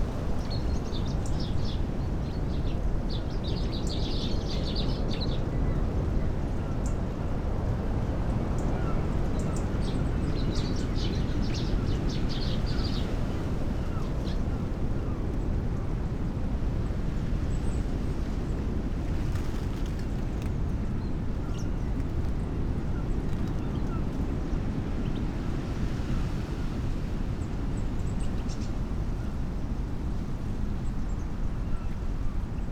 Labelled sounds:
Eurasian Tree Sparrow (Passer montanus)